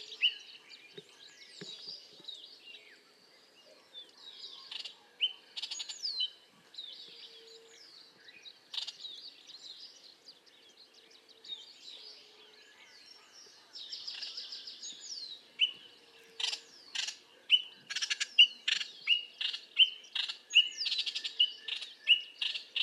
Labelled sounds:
Streak-backed Oriole (Icterus pustulatus)
- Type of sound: dawn song